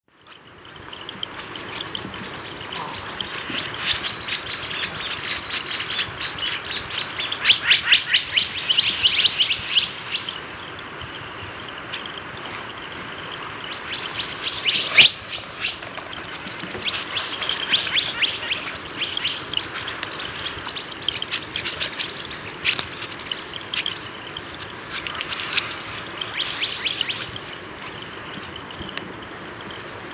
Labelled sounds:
Tit-like Dacnis (Xenodacnis parina)
- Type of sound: song
- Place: Azuay: Cajas Plateau, Ecuador
- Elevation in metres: 3900
- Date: 1997-01-29 11:20